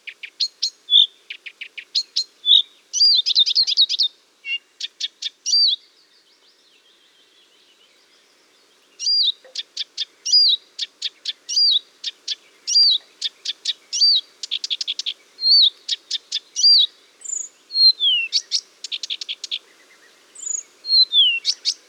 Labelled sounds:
Blyth's Reed Warbler (Acrocephalus dumetorum)
- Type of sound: song